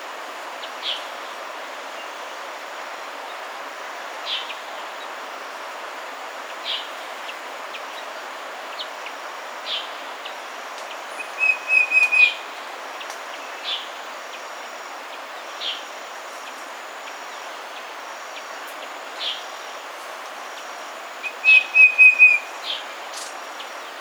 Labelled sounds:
Rufous-capped Babbler (Cyanoderma ruficeps)